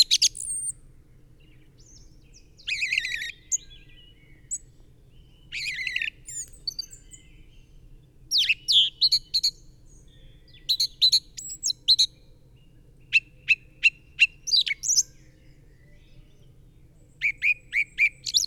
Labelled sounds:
Song Thrush (Turdus philomelos)
- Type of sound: song